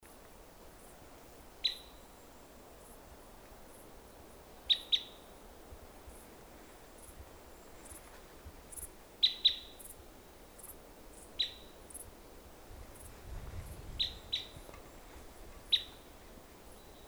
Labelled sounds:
Red Crossbill (Loxia curvirostra)
- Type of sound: call
- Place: Borjomi-Kharagauli Natonial Park, Georgia
- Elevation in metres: 2000
- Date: 2014-09-27 15:00